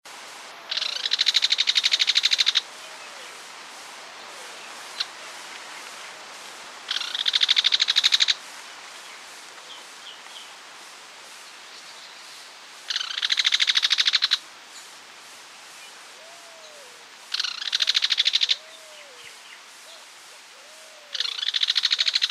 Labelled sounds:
Yellow-chinned Spinetail (Certhiaxis cinnamomeus)
- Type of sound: call, duet, song
- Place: Rio Araguaia, Parque Estadual do Cantão, Pium, Tocantins, Brazil
- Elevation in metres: 165
- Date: 1999-09-27 9:30
- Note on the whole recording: DCB 287-9, natural and after play-back